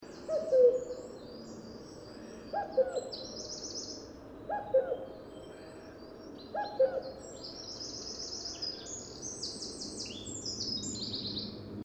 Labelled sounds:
Common Cuckoo (Cuculus canorus)
- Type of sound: song
- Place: Port del Bruc, Anoia, Catalonia, Spain
- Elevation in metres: 650
- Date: 2015-04-21 10:44